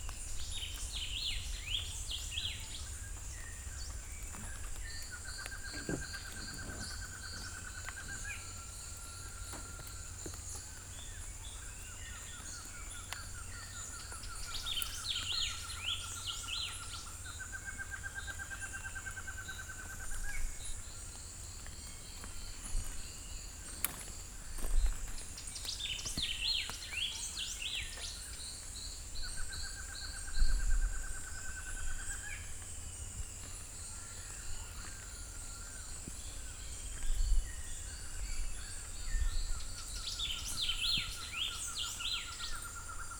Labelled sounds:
Grey-headed Tanager (Eucometis penicillata)
- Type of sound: song
- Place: Pipeline Road, Soberania National Park, Panama
- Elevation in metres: 70
- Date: 2017-05-06 06:00
- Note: Songs at 0:00, 0:13, 0:24, and 0:39